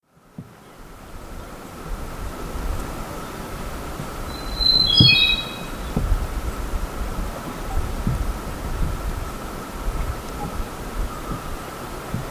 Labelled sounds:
White-tailed Robin (Myiomela leucura)
- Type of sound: song
- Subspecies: montium
- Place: Anmashan, Taichung County, Taiwan
- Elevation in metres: 2400
- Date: 2017-10-01 06:30